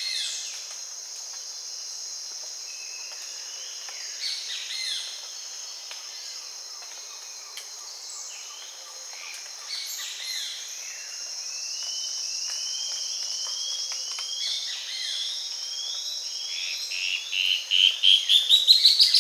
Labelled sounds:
Dusky-throated Antshrike (Thamnomanes ardesiacus)